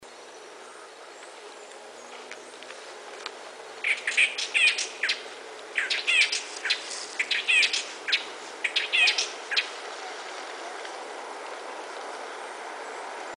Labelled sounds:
Stripe-backed Wren (Campylorhynchus nuchalis)
- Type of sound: song
- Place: Agua Blanca, about 10 km NE, Portuguesa, Venezuela
- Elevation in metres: 200
- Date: 2008-01-23 07:00
- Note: Duet by a pair that had been preening in a leguminous tree over road. Pulled from video